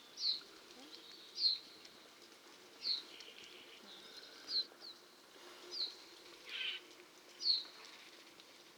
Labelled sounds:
White-winged Snowfinch (Montifringilla nivalis)
- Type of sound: call, descending call
- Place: Le Reposoir, Haute-Savoie, Auvergne-Rhône-Alpes, France
- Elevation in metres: 1900
- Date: 2020-06-11 07:00